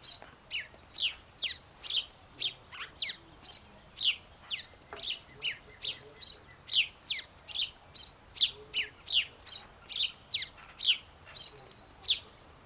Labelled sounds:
House Sparrow (Passer domesticus)